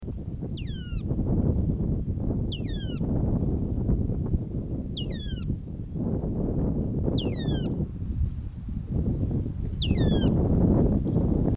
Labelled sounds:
Long-tailed Cinclodes (Cinclodes pabsti)
- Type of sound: call
- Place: Sao Francisco, Brazil